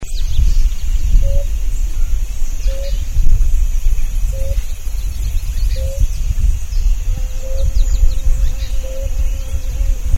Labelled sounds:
Blue Ground Dove (Claravis pretiosa)
- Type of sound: song
- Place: Rio Claro, Doradal, Antioquia, Colombia
- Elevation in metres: 1500
- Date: 2009-07-04 09:00